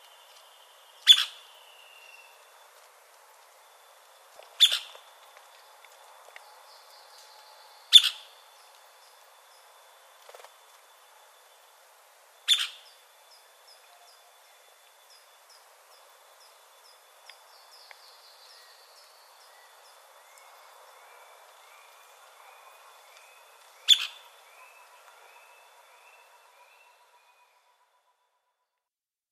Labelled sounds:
White-spotted Woodpecker (Veniliornis spilogaster)
- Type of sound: call
- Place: Intervales State Park. Mirante, Brazil
- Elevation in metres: 900
- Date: 2016-09-10 07:00